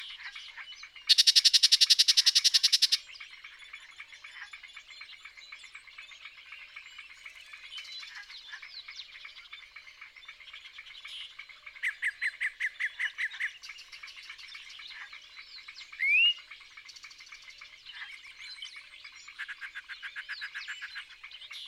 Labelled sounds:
Yellow-breasted Chat (Icteria virens)
- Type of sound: song
- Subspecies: auricollis
- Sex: male
- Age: adult
- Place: Paredones, Ahome, Sinaloa, Mexico
- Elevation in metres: 0
- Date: 2020-07-06 06:30